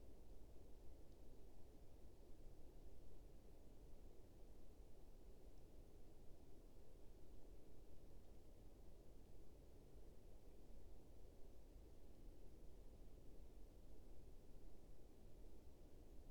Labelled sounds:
Great Grey Owl (Strix nebulosa)
- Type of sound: song